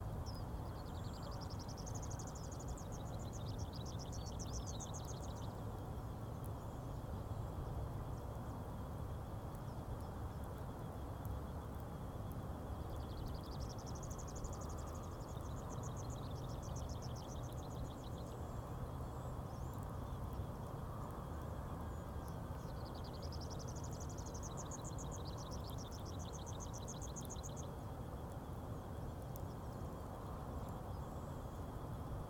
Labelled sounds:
Pampas Pipit (Anthus chacoensis)
- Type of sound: song
- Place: La Capital, Santa Fe, Argentina
- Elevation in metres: 10
- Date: 2020-09-17 08:30